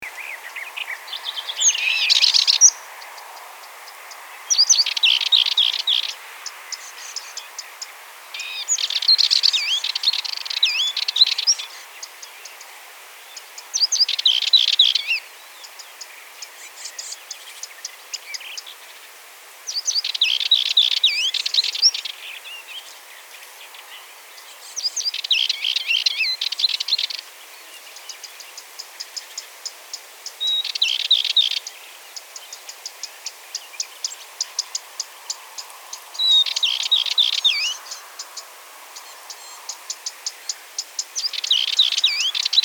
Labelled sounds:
Dartford Warbler (Curruca undata)
- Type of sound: song
- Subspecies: dartfordiensis
- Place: c3km E of Lyndhurst, New Forest, Hampshire, England, United Kingdom
- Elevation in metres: 20
- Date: 2016-06-17 15:25